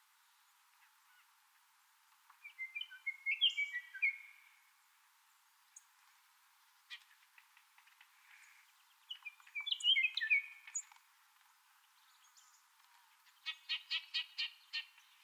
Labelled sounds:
Scott's Oriole (Icterus parisorum)